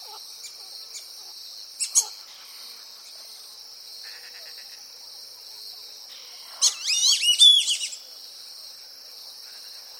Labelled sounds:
Black-bellied Whistling Duck (Dendrocygna autumnalis)
- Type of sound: flight call
- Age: adult
- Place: Inajá, State of Paraná, Brazil
- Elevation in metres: 280
- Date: 2021-10-20 18:00